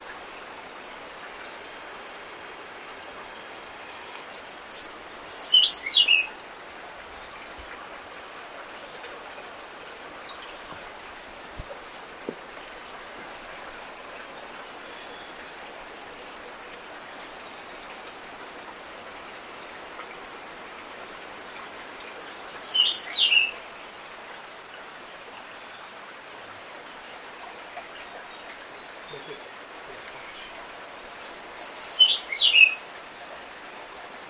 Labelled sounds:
Javan Tesia (Tesia superciliaris)
- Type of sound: song
- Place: Gunung Gede National Park, Java, Indonesia
- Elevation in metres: 1800
- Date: 2014-09-30 07:30